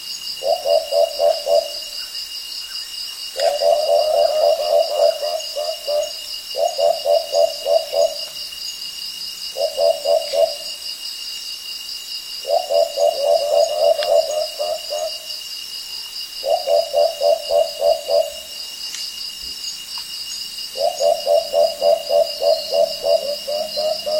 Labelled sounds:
Alor Boobook (Ninox plesseni)
- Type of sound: song